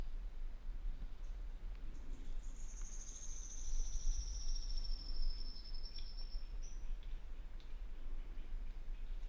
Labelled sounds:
Stripe-crowned Spinetail (Cranioleuca pyrrhophia)
- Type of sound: call, song
- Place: Entre Rios (near Colmena), Burnet O'Connor, Departamento de Tarija, Bolivia
- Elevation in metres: 1200
- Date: 2021-07-09 11:58